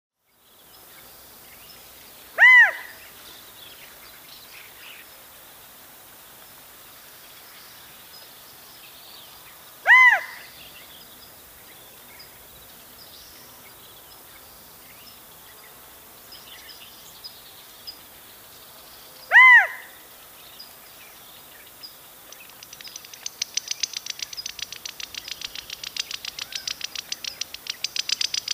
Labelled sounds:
California Quail (Callipepla californica)
- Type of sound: call, song
- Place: Otay Mountain, near Dulzura, San Diego County, California, United States
- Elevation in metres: 1000
- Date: 2020-04-03 10:00